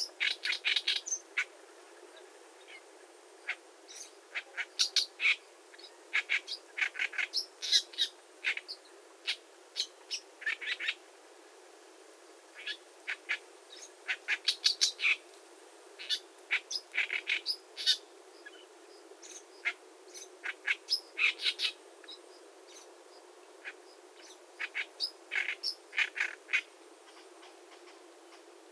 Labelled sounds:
Oriental Reed Warbler (Acrocephalus orientalis)
- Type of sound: song